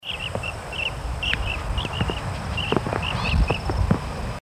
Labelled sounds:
Rainbow Bee-eater (Merops ornatus)
- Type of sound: flight calls of a group of 15
- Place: 'Bluff Inn Motel', mile 17 from Port Moresby on Sogeri road, Papua New Guinea
- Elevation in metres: 50
- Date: 2006-12-29 19:25
- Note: Ref.: NK (A 568-571)